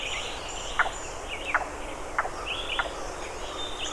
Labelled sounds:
Yellow-billed Cuckoo (Coccyzus americanus)
- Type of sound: call
- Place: Devil Den's SP, AR, United States
- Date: 1999-04-23 07:00
- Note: ID certainty 100%. (Archiv. tape 74 side B track 33 seq. A)